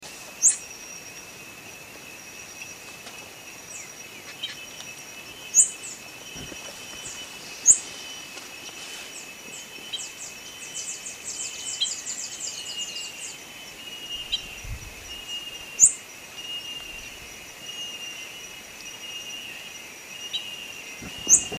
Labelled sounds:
White-lined Tanager (Tachyphonus rufus)
- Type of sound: call, song
- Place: Brasilia, Federal District, Brazil
- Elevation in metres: 1100
- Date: 2013-11-06 10:00